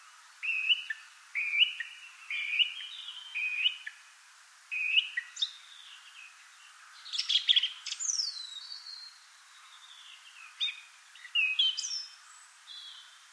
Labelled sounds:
Song Thrush (Turdus philomelos)
- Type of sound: song